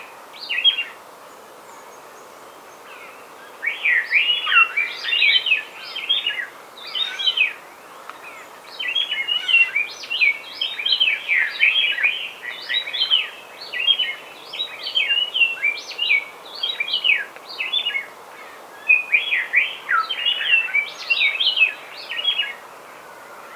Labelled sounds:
Spot-breasted Wren (Pheugopedius maculipectus)
- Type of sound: song